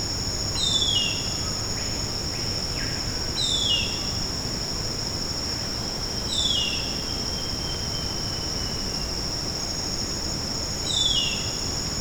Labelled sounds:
Black-faced Hawk (Leucopternis melanops)
- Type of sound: song